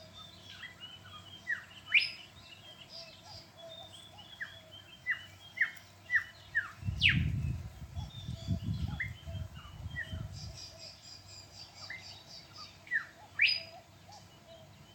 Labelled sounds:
Mangrove Golden Whistler (Pachycephala melanura)
- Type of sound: dawn song